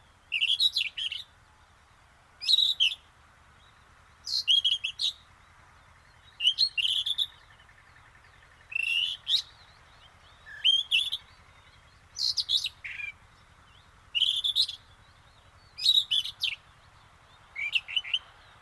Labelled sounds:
Rufous-tailed Scrub Robin (Cercotrichas galactotes)
- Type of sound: song